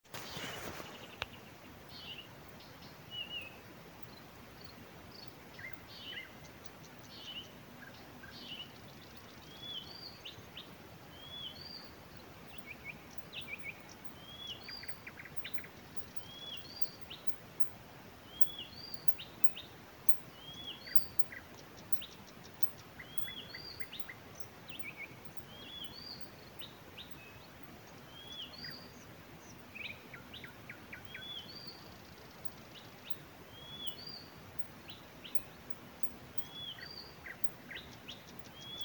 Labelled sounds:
Blyth's Reed Warbler (Acrocephalus dumetorum)
- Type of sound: song
- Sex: male
- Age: adult
- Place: Nyköping--Yttern, Sweden
- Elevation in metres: 20
- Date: 2023-06-12 23:30